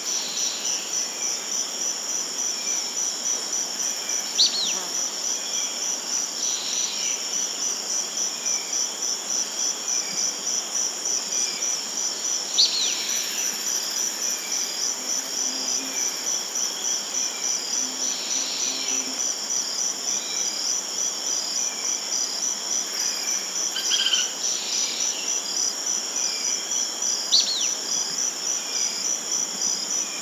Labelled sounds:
Blackish Pewee (Contopus nigrescens)
- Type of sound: song